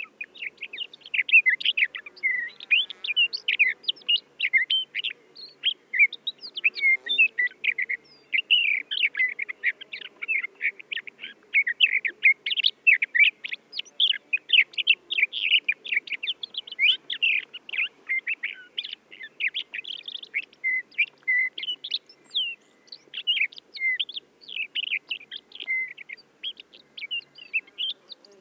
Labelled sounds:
Sage Thrasher (Oreoscoptes montanus)
- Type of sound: song